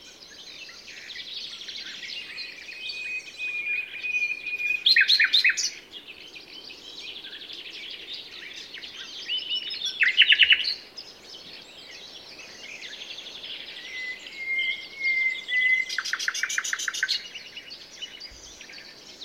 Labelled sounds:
Common Nightingale (Luscinia megarhynchos)
- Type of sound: song
- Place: Gjerrild Nordstrand, Norddjurs Municipality, Central Denmark Region, Denmark
- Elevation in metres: 0
- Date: 2018-05-20 05:30